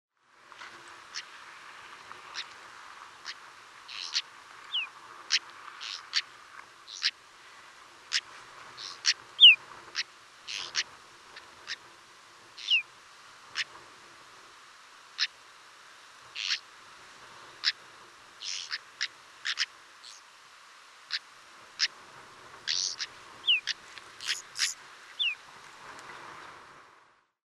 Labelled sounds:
Pied Bush Chat (Saxicola caprata)